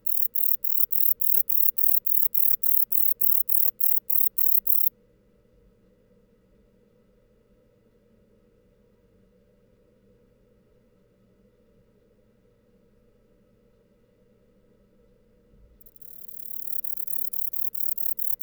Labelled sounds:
Bicolorana bicolor
- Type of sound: calling song
- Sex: male
- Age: adult
- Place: W Stara Planina Mts., under Kom tourist hostel (new), Bulgaria
- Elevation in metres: 1250
- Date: 2010-10-03 21:10
- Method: studio recording